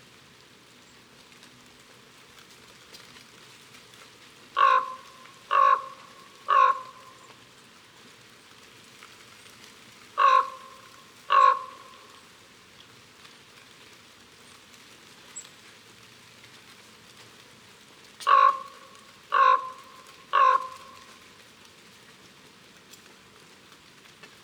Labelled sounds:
Northern Raven (Corvus corax)
- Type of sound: call